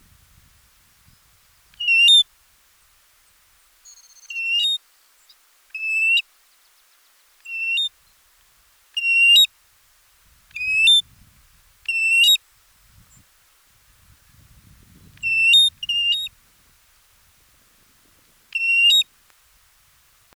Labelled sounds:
American Golden Plover (Pluvialis dominica)
- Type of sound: call